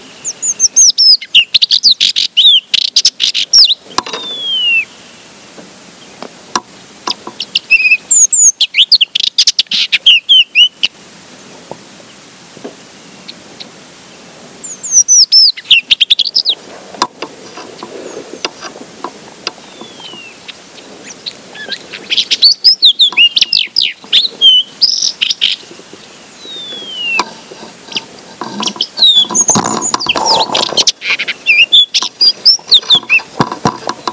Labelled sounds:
Sabota Lark (Calendulauda sabota)
- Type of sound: call
- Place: Katkop rante, Cradock, Eastern Cape, South Africa
- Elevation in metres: 1200
- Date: 2016-10-18 08:00